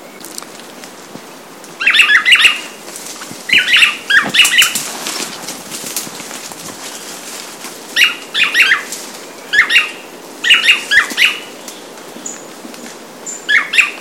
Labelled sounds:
Blue Manakin (Chiroxiphia caudata)
- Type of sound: call